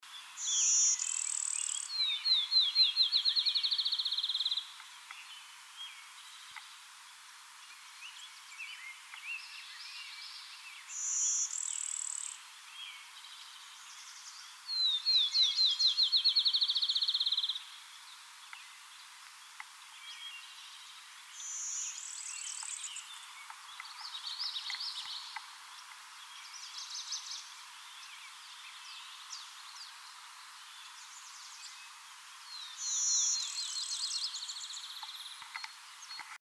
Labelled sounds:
Blue-winged Warbler (Vermivora cyanoptera)
- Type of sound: song
- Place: Cranberry Lake Park, Oakland County, Michigan, United States
- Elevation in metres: 300
- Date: 2016-05-12 08:30
- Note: Same recording as XC390285. Editing: High-pass filter, cutoff frequency 1kHz, some amplification. Equipment: Olympus WS-822 digital recorder with Audio-technica ATR 6550 shotgun